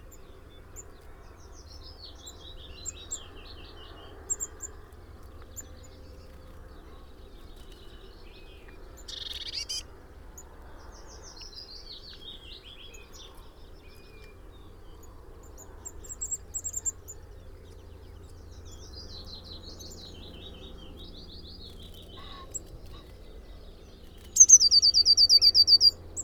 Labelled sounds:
Eurasian Blue Tit (Cyanistes caeruleus)